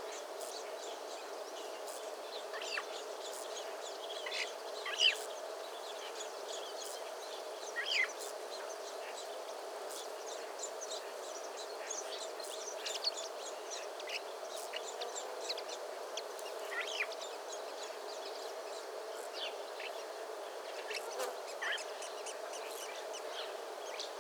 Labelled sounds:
Rosy Starling (Pastor roseus)